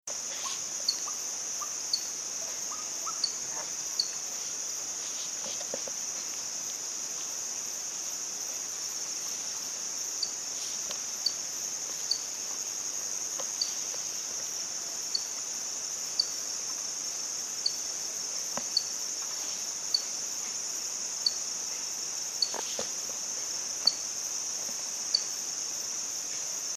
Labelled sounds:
Scissor-tailed Nightjar (Hydropsalis torquata)
- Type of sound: song
- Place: Viçosa, Minas Gerais, Brazil
- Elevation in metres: 800
- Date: 2014-02-04 20:30